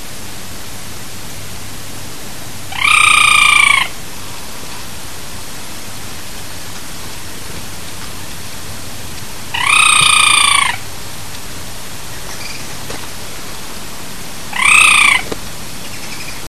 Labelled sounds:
Pale-bellied Tapaculo (Scytalopus griseicollis)
- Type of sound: scolds